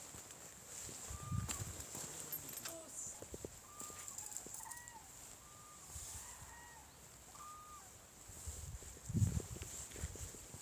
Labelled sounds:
Common Crane (Grus grus)
- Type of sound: flight call
- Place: Gmina Porąbka (near Kęty), Oświęcim County, Lesser Poland Voivodeship, Poland
- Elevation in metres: 280
- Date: 2024-02-18 12:27
- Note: pair circling